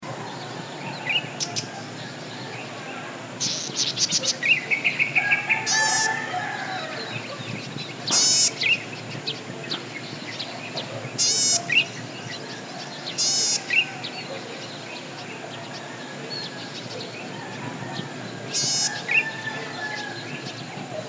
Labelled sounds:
Golden-headed Cisticola (Cisticola exilis)
- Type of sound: call
- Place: Villa Sawah Guesthouse, Penestanan, Ubud, Bali, Indonesia
- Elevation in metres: 200
- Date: 2016-03-09 16:10
- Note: Whines and scold calls from bird in rice paddies adjacent to guesthouse. Signal amplified several dB and noise below 100 Hz filtered